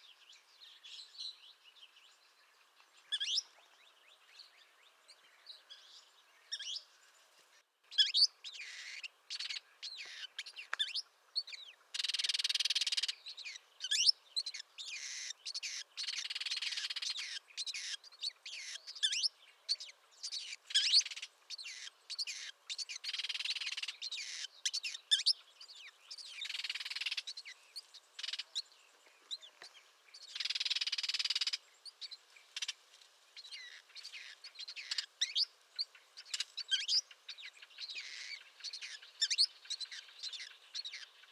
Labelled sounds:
Thick-billed Kingbird (Tyrannus crassirostris)